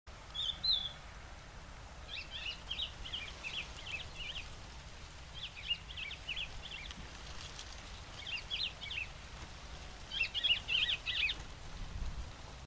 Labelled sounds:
Crested Lark (Galerida cristata)
- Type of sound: flight call
- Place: bollullos par del condado, huelva, andalucía, Spain
- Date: 2016-06-25